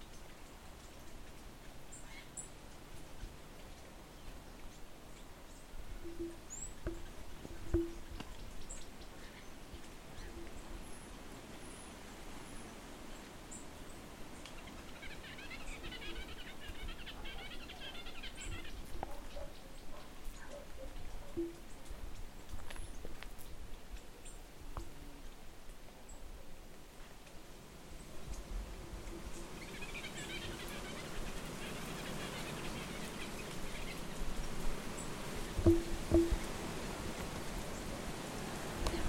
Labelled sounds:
Scarlet-bellied Mountain Tanager (Anisognathus igniventris)
- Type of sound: song